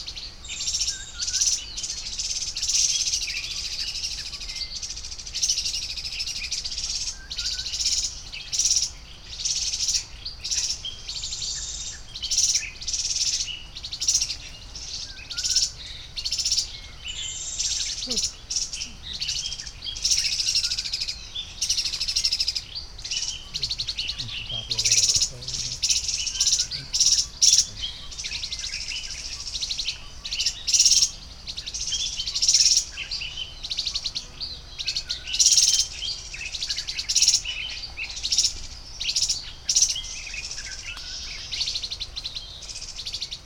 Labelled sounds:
Huet's Fulvetta (Alcippe hueti)
- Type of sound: call